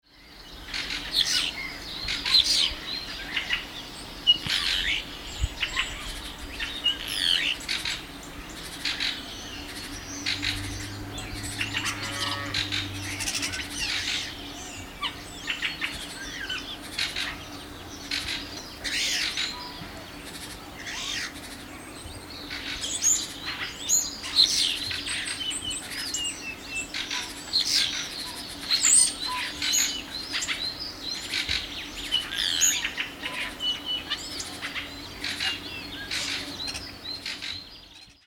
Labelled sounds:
Common Starling (Sturnus vulgaris)
- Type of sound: song
- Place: Haeska, Matsalu National Park, Estonia
- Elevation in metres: 10
- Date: 2016-04-15 19:38